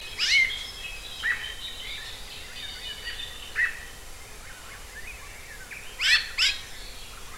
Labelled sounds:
White-throated Thrush (Turdus assimilis)
- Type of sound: call
- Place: Cerro de San Juan, Nayarit 1000 -, Mexico
- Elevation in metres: 1500
- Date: 2002-03-30 06:30